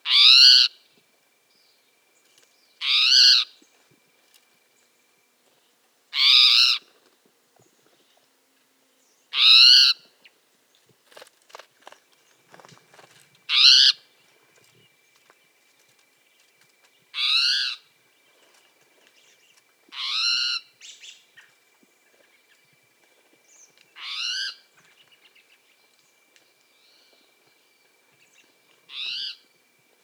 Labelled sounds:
Spotted Towhee (Pipilo maculatus)
- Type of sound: call